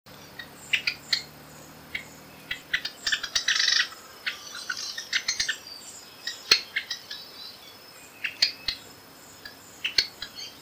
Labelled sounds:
Rusty-fronted Tody-Flycatcher (Poecilotriccus latirostris)
- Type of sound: song
- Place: Reserva do Setor Sítio de Recreio Caraíbas-Goiânia, Goiás, Brazil
- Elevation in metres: 750
- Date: 2018-10-03 8:25